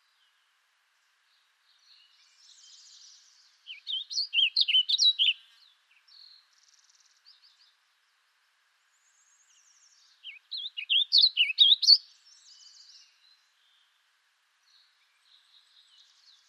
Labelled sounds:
Warbling Vireo (Vireo gilvus)